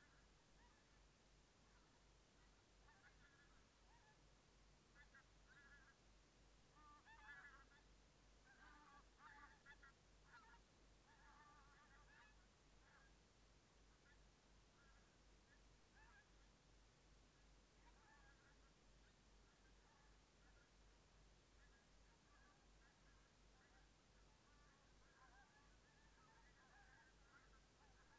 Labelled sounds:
Pink-footed Goose (Anser brachyrhynchus)
- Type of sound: nocturnal flight call